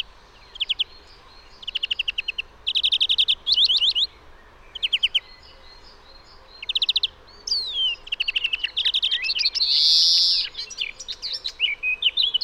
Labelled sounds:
European Greenfinch (Chloris chloris)
- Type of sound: song